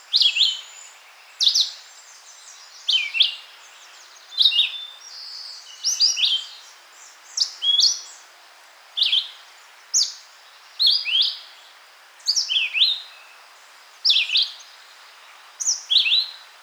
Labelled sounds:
Red-eyed Vireo (Vireo olivaceus)
- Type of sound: song
- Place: Billings, Yellowstone County, Montana, United States
- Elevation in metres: 950
- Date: 2015-06-13 07:09